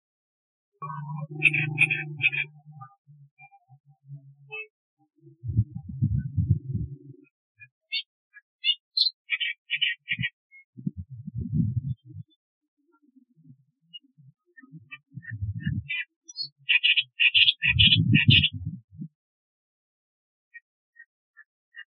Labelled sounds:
Clamorous Reed Warbler (Acrocephalus stentoreus)
- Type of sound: song